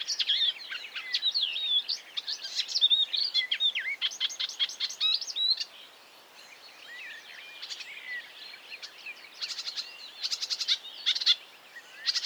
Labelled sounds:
Icterine Warbler (Hippolais icterina)
- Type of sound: song